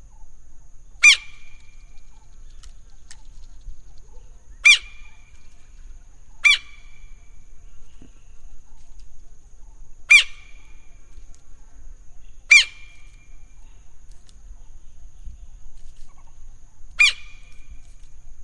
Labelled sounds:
White-bellied Woodpecker (Dryocopus javensis)
- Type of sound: call